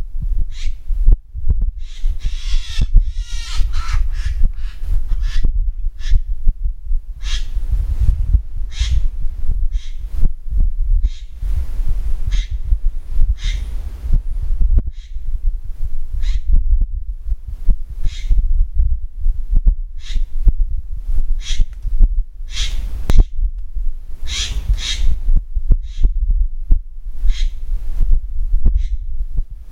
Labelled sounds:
Unicolored Jay (Aphelocoma unicolor)
- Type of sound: call